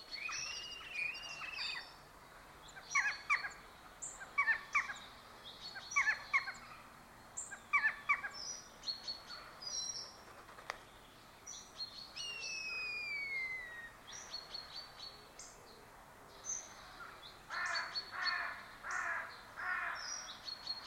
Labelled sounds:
Common Starling (Sturnus vulgaris)
- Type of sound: song